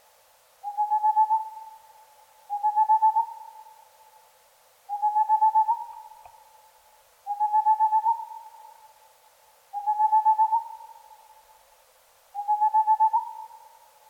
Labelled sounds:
Boreal Owl (Aegolius funereus)
- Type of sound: song